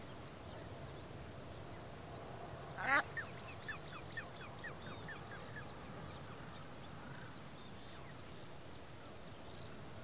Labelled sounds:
Common Shelduck (Tadorna tadorna)
- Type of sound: flight call
- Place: Coddstown, Wexford, County Wexford, Ireland
- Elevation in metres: 0
- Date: 2022-04-17 05:30